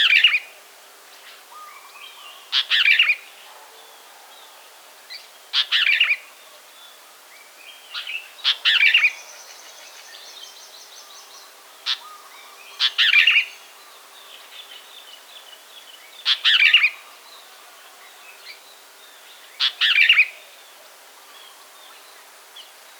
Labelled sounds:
Sooty-headed Bulbul (Pycnonotus aurigaster)